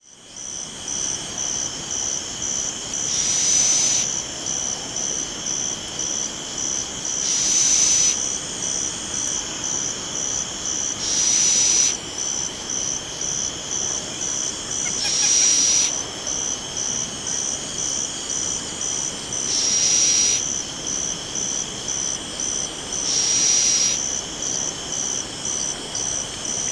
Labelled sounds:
Little Owl (Athene noctua)
- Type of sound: begging call
- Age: nestling
- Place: Marjal dels Moros (Sagunt), Valencia, Comunidad Valenciana, Spain
- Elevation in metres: 0
- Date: 2020-07-06 22:07
- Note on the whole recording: Grabado en las inmediaciones del nido